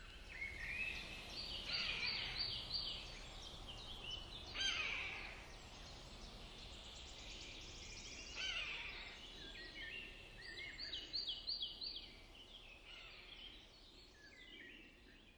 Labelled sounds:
Common Buzzard (Buteo buteo)
- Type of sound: alarm call
- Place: Gmina Krośnice (near Suliradzice), milicki, Lower Silesian Voivodeship, Poland
- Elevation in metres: 120
- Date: 2014-05-13 07:15
- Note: Adult near a nest of tree